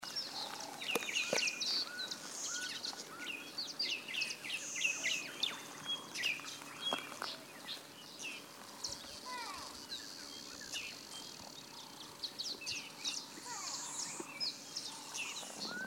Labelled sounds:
Kalahari Scrub Robin (Cercotrichas paena)
- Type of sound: song
- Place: Gagarus, Kunene Region, Namibia
- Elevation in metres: 1300
- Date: 2019-11-03 11:00